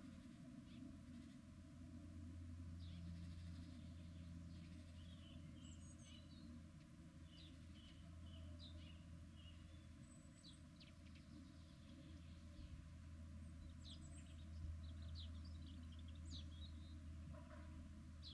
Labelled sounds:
Song Thrush (Turdus philomelos)
- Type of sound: song